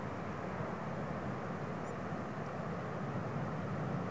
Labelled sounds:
Spotted Flycatcher (Muscicapa striata)
- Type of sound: nocturnal flight call
- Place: Derrynafinnia, County Cork, Ireland
- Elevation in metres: 0
- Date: 2022-09-14 04:30